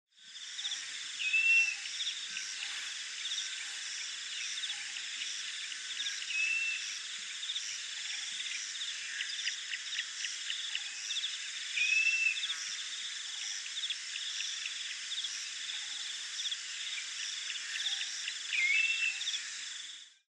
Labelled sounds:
Blue-naped Mousebird (Urocolius macrourus)